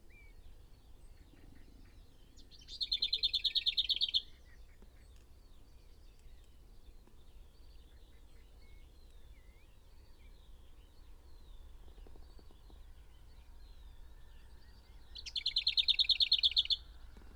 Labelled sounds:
Lesser Whitethroat (Curruca curruca)
- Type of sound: song
- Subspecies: curruca
- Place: Ryedale District (near West Lutton), North Yorkshire, England, United Kingdom
- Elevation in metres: 130
- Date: 2023-05-19 06:56